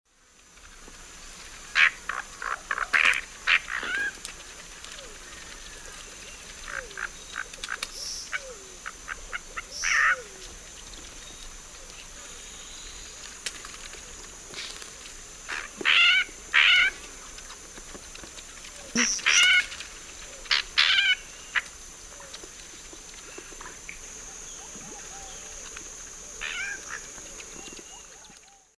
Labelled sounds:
Sand-colored Nighthawk (Chordeiles rupestris)
- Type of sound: call
- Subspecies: rupestris
- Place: Orellana: 'Yuturi Lodge', s-bank Río Napo, Ecuador
- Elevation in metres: 220